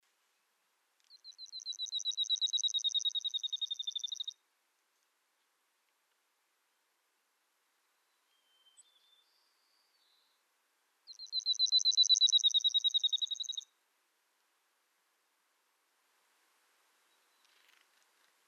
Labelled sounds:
Brewer's Sparrow (Spizella breweri)
- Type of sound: song
- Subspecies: taverneri
- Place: Jasper National Park, Division No. 15, Alberta, Canada
- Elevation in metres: 2100
- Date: 2014-06-11 08:52
- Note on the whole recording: singing from top of 2 and 3 m stunted conifers in treeline scrub; in response to playback, but not very energetic about its response, and foraging on ground at end of recording (but very responsive physically--immediately came close); soft song at close range; apparent call note at 0:43; Individual No 1, 2nd recording of it